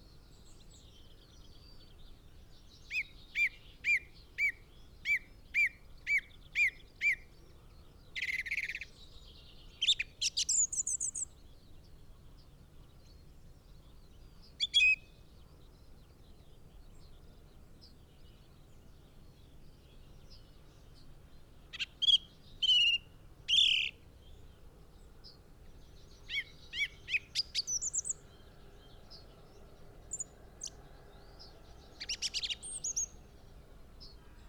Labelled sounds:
Song Thrush (Turdus philomelos)
- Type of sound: song